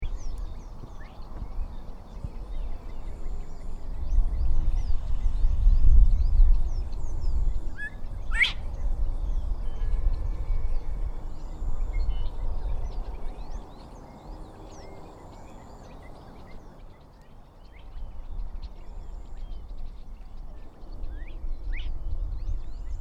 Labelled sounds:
Northern Bobwhite (Colinus virginianus)
- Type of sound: song
- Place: Mex, Oax, La Venta, Mexico
- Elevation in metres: 20
- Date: 2007-06-29
- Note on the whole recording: sub species from Isthmus region, mono recording